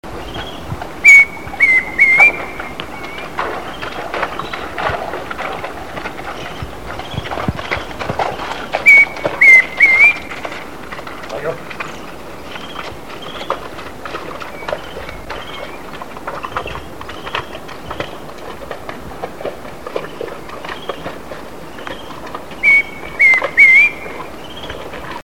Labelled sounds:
Tawny Antpitta (Grallaria quitensis)
- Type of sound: song
- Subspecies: atuensis
- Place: La Muralla, Leimebamba, Amazonas, Peru
- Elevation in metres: 3200
- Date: 2002-07-14 12:00